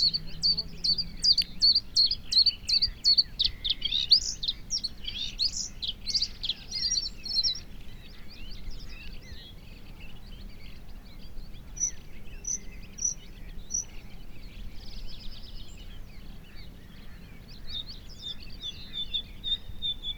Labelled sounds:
Bluethroat (Luscinia svecica)
- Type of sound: song